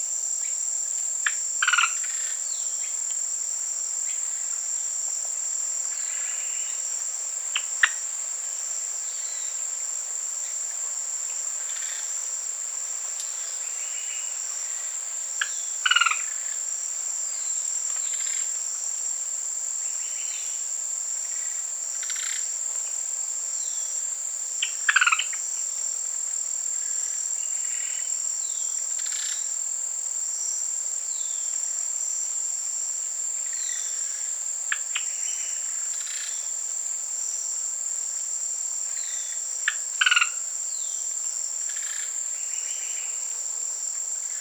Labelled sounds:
Rusty-fronted Tody-Flycatcher (Poecilotriccus latirostris)
- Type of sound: call, song
- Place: Reserva Natural Palmarí, Rio Javarí, AM, Brazil
- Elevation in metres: 80
- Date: 2018-10-16 09:00